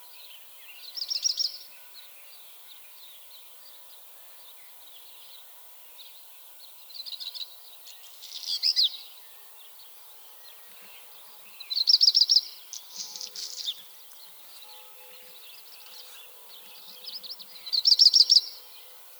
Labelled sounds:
Black Redstart (Phoenicurus ochruros)
- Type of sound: song
- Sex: male
- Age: adult
- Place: Hagenheim (near Hofstetten), Landsberg am Lech, Oberbayern, Bayern, Germany
- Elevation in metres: 700
- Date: 2023-03-23 06:02
- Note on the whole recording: sings on the ridge of a roof, after the dawn songs of Blackbird and Robin . Church bells in the background